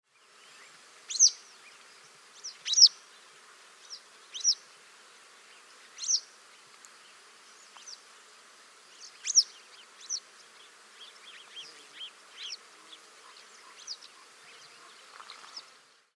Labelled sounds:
Western Yellow Wagtail (Motacilla flava)
- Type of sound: call
- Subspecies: iberiae
- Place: Sierra Sur (near Lantejuela), Sevilla, Andalucía, Spain
- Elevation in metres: 140
- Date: 2019-04-14 16:00